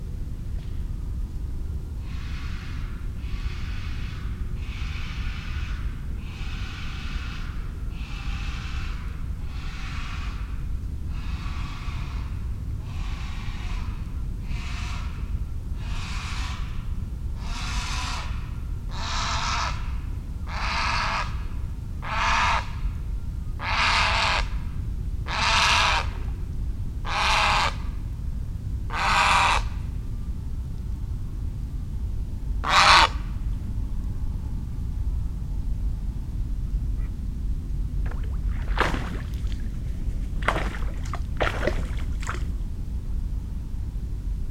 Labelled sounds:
Grey Heron (Ardea cinerea)
- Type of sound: flight call
- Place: Wetteraukreis (near Bad Vilbel), Darmstadt, Hessen, Germany
- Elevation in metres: 110
- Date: 2020-09-21 07:30